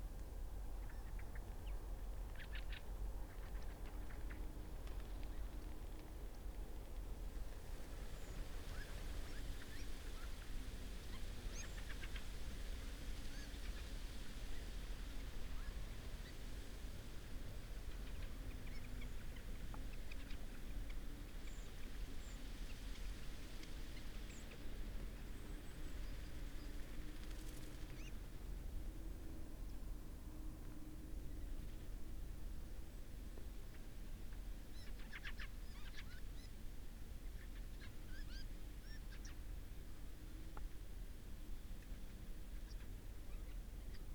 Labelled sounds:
Fieldfare (Turdus pilaris)